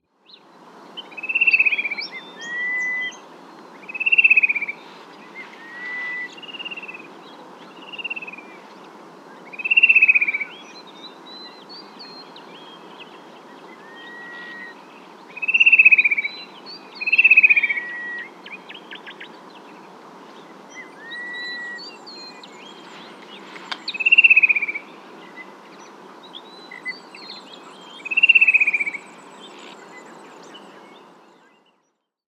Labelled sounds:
Fan-tailed Cuckoo (Cacomantis flabelliformis)
- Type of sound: call, song
- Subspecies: flabelliformis
- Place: Arpenteur Nature Reserve, Cheynes Beach, Western Australia, Australia
- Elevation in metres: 30
- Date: 2017-07-27 07:30